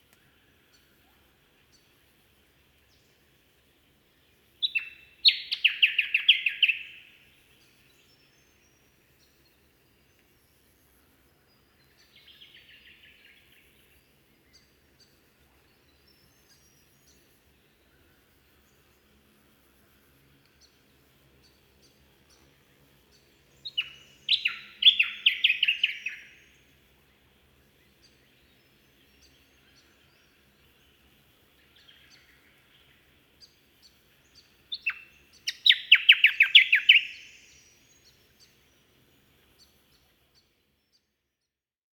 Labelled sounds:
Yellow-faced Honeyeater (Caligavis chrysops)
- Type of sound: song